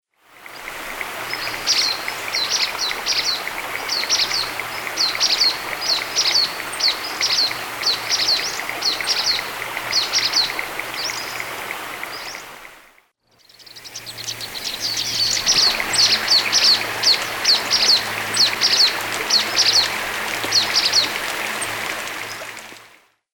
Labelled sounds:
Brown-backed Chat-Tyrant (Ochthoeca fumicolor)
- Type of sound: call, calls
- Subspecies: brunneifrons
- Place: Pichincha: 1.5 km NW Papallacta Pass, Ecuador
- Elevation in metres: 3900